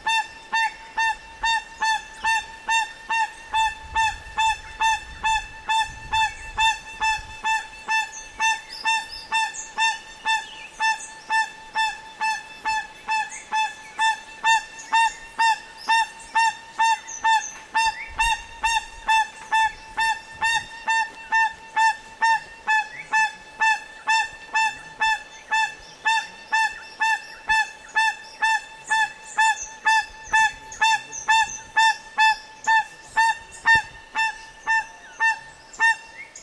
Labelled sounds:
Crested Guan (Penelope purpurascens)
- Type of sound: alarm call